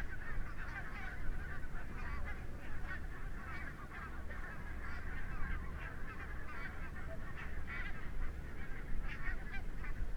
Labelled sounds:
Barnacle Goose (Branta leucopsis)